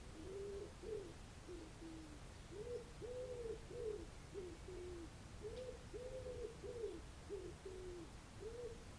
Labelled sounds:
Common Wood Pigeon (Columba palumbus)
- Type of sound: song
- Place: Fay-aux-Loges, Loiret, Centre-Val de Loire, France
- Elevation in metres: 110
- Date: 2019-07-19 06:40